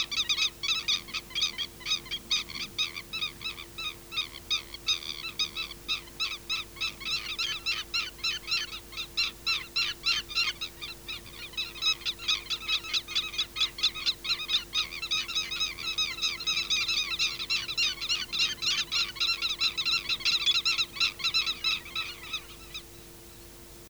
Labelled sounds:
Andean Lapwing (Vanellus resplendens)
- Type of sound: call